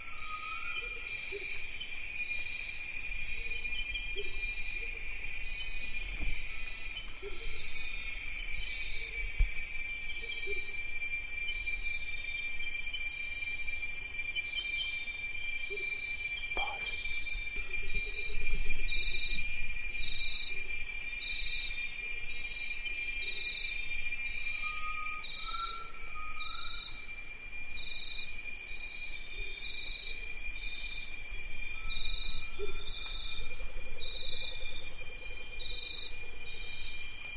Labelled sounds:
Rufous Motmot (Baryphthengus martii)
- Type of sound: song